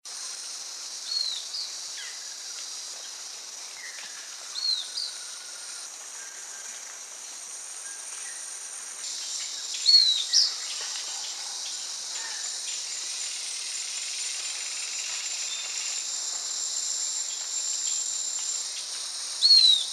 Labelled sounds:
Ruddy-tailed Flycatcher (Terenotriccus erythrurus)
- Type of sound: song
- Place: Igarapé Nambuaí, Parque Nacional da Amazônia, Itaituba, Pará, Brazil
- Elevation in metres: 80
- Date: 2012-08-05 17:10
- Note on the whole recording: DCB 661-23B